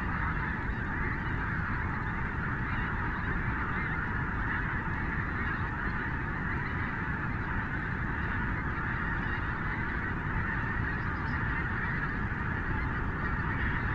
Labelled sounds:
Pink-footed Goose (Anser brachyrhynchus)